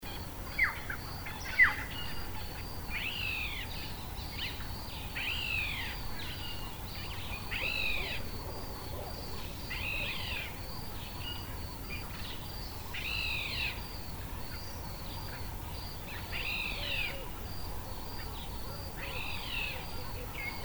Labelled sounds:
Black-headed Oriole (Oriolus larvatus)
- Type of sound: alarm call, call
- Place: Mahove Tent Camp, Gonarezhou National Park, Zimbabwe
- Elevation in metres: 170
- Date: 2016-06-27 08:00